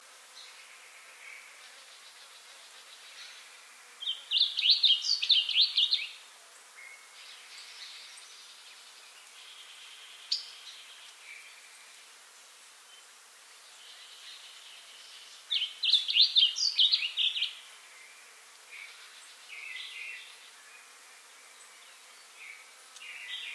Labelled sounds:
Blue Grosbeak (Passerina caerulea)
- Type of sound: call, song
- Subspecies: interfusa
- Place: Bill Williams River NWR, Arizona, United States
- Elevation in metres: 150
- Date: 2014-04-28 08:05
- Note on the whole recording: Unseen, singing from near the top of a smallish cottonwood. Song and a few "pik" calls